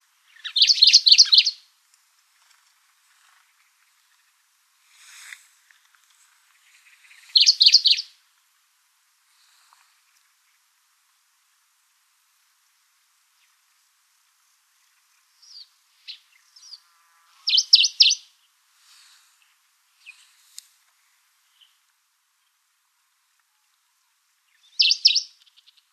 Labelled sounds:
Dusky Warbler (Phylloscopus fuscatus)
- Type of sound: Song
- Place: Numrog Gol, Mongolia
- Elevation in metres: 999
- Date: 2010-08-10 10:45